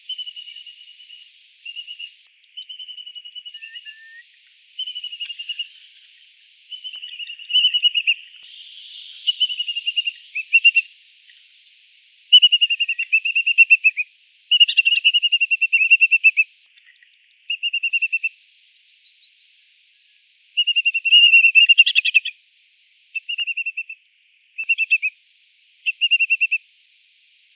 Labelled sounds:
Eurasian Whimbrel (Numenius phaeopus)
- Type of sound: flight call
- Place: Diaccia Botrona marsh, Castiglione della Pescaia, Italy
- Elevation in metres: 0
- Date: 2015-07-24 18:30